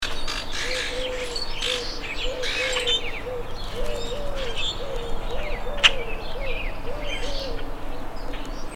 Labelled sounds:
Eurasian Collared Dove (Streptopelia decaocto)
- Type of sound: song
- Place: Chaplin, SK, Canada
- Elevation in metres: 670
- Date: 2013-05-11 07:49